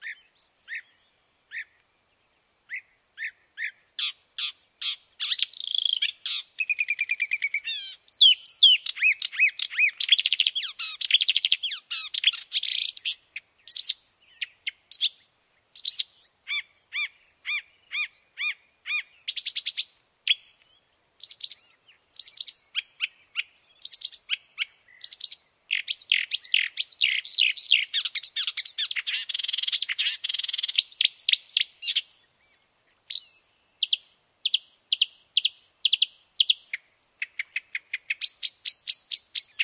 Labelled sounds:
Marsh Warbler (Acrocephalus palustris)